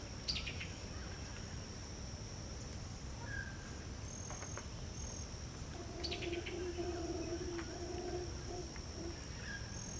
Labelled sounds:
Summer Tanager (Piranga rubra)
- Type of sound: call
- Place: La Fortuna, San Carlos, Provincia de Alajuela, Costa Rica
- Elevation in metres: 480
- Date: 2017-02-14 07:00
- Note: I heard this call in secondary forest at the edge of Arenal Volcano NP. I guess it is a Hepatic Tanager, but I have no experience and I'am not really sure. Can somebody confirm my assumption